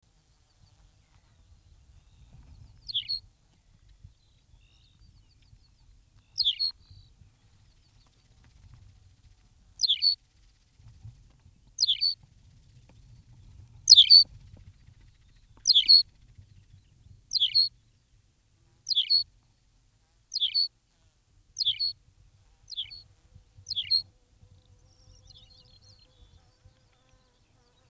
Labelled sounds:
Tawny Pipit (Anthus campestris)
- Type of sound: song
- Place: Cévennes National Park (near Vebron), Lozère, Languedoc-Roussillon, France
- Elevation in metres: 1100
- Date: 1992-07-14 09:00